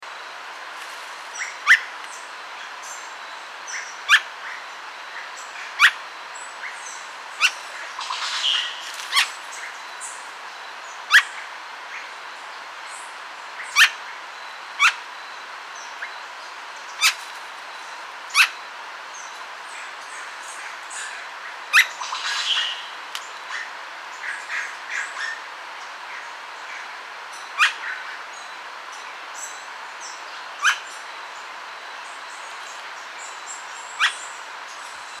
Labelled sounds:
Dusky-green Oropendola (Psarocolius atrovirens)
- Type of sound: call
- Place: Cock-of-the-Rock Lodge, San Pedro, Pilcopata Road, Dpto. Cusco, Peru
- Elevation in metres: 1400
- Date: 2018-05-23 16:15
- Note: Lodge garden